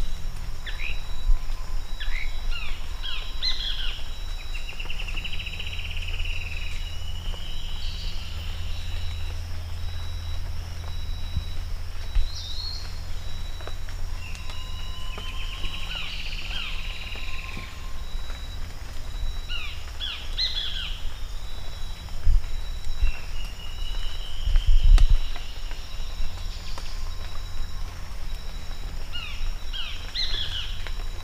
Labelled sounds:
Dusky-chested Flycatcher (Myiozetetes luteiventris)
- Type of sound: song